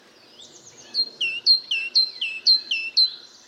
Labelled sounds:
Great Tit (Parus major)
- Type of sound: song
- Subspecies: major
- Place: Gampelen, Erlach, Bern, Switzerland
- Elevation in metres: 440
- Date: 2017-02-10 11:30